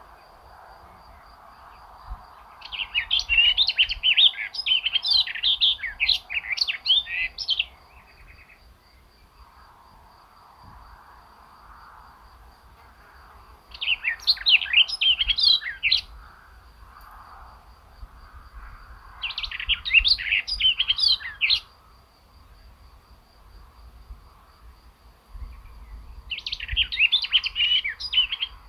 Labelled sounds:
Barred Warbler (Curruca nisoria)
- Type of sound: song